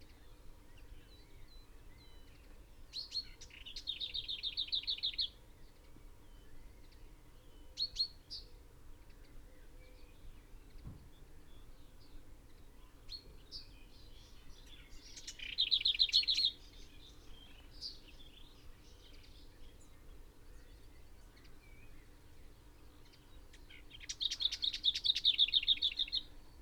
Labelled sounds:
Lesser Whitethroat (Curruca curruca)
- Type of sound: song